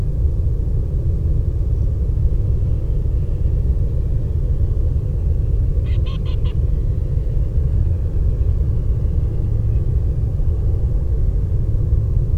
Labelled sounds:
Eurasian Teal (Anas crecca)
- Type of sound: nocturnal flight call
- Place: Devesa de L'Albufera, Valencia, Spain
- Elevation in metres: 0
- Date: 2021-12-20 06:00